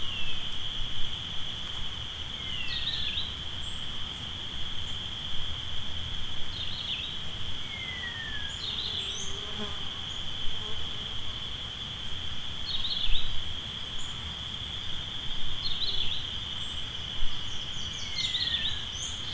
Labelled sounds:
Black-winged Saltator (Saltator atripennis)
- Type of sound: song